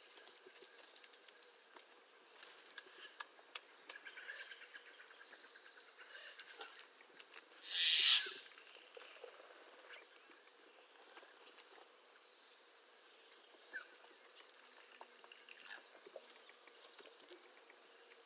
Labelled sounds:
Steller's Jay (Cyanocitta stelleri)
- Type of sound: call